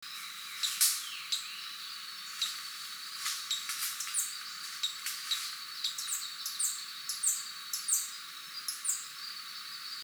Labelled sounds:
Versicolored Emerald (Chrysuronia versicolor)
- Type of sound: call, song
- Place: Reserva, Paraná, Brazil
- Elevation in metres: 600
- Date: 2020-07-13 06:30